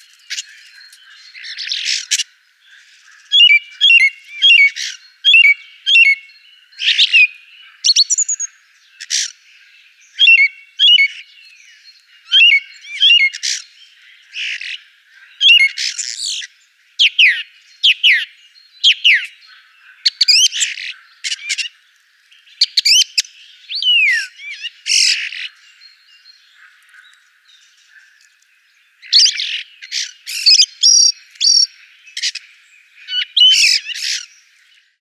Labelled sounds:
Song Thrush (Turdus philomelos)
- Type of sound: song